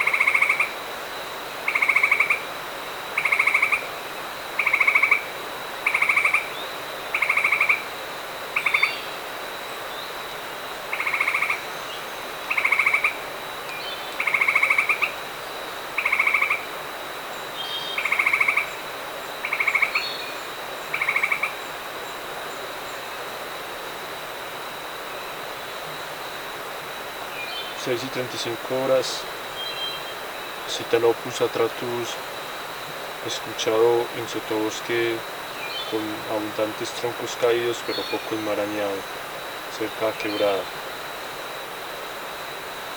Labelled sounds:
White-crowned Tapaculo (Scytalopus atratus)
- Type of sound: song